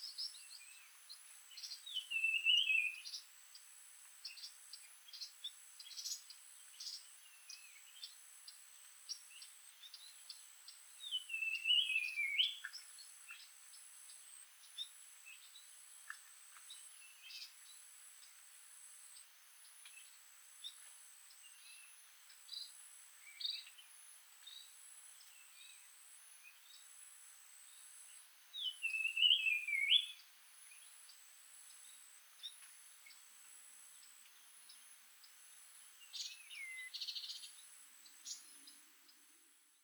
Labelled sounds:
Brown-cheeked Fulvetta (Alcippe poioicephala)